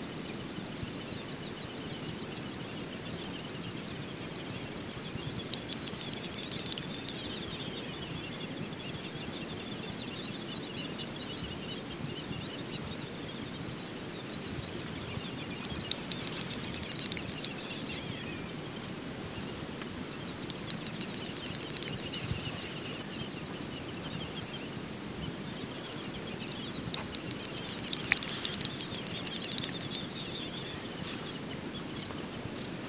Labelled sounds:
Great Snipe (Gallinago media)
- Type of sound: song